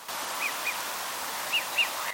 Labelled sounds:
American Wigeon (Mareca americana)
- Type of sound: call
- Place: East Providence, Providence County, Rhode Island, United States
- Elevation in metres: 0
- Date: 2016-03-26 13:00
- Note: Recorded with Canon EOS Rebel T3i built-in mic, then amplified with Audacity. Habitat: bay-shore pond, probably brackish. Behavior: Small flock of American Wigeon with one Eurasian and several Black Ducks/Mallards feeding and preening. Plumage: Vocalization came from adult male. Conditions: Calm, mild (50 F), partly cloudy March day